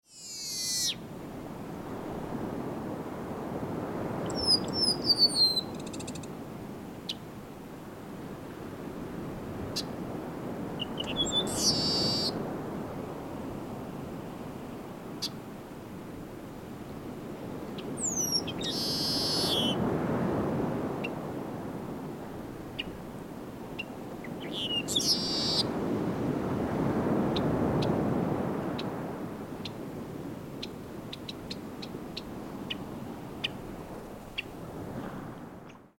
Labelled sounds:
Yellow-hooded Blackbird (Chrysomus icterocephalus)
- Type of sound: song
- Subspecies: icterocephalus
- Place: Mana, rice fields, French Guiana
- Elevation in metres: 2
- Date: 2008-07-01